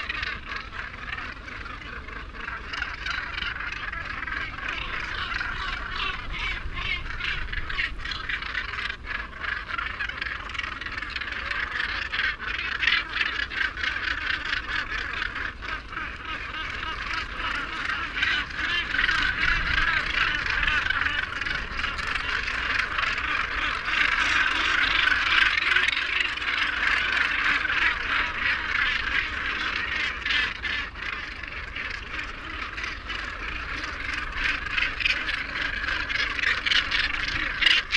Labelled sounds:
Northern Gannet (Morus bassanus)